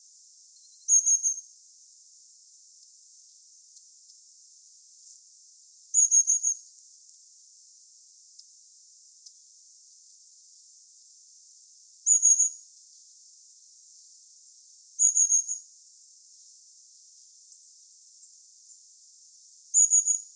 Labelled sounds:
Long-tailed Tit (Aegithalos caudatus)
- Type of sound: call
- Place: Montardon, Pyrénées-Atlantiques, Aquitaine, France
- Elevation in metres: 200
- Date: 2021-02-28 16:00